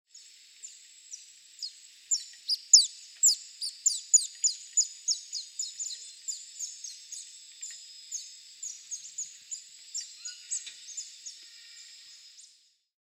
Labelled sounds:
Chapman's Swift (Chaetura chapmani)
- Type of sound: call
- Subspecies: chapmani
- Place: Mozeskreek area, W Suriname, Suriname
- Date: 2014-03-10 17:00